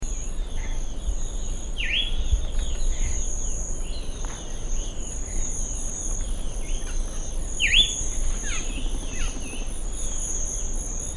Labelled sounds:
Micronesian Starling (Aplonis opaca)
- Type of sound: call
- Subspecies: orii
- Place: Ngarmeduu Bay Conservation Area, Koror, Palau
- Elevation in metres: 10